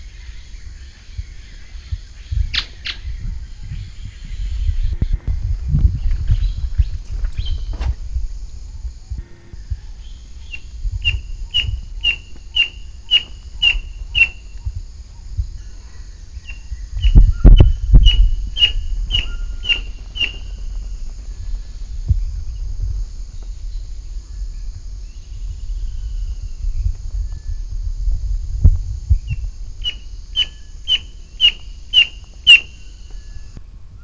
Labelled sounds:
Bamboo Antshrike (Cymbilaimus sanctaemariae)
- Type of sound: call
- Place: Cocha Cashu Biological Station, Manu National Park, Peru
- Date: 2001-09-10
- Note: series of one call and songs after pbk; slightly distorted. Habitat: Evergreen lowland forest, Flood plain forest. Ref: CC6B744